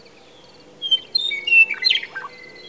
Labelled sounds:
Western Meadowlark (Sturnella neglecta)
- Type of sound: song
- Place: Crow Valley Campground, Pawnee Grasslands, CO, United States
- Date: 1991-06-20